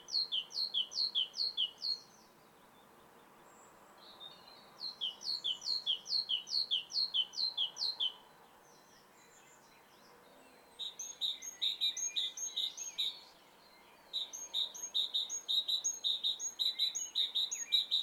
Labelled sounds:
Great Tit (Parus major)
- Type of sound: song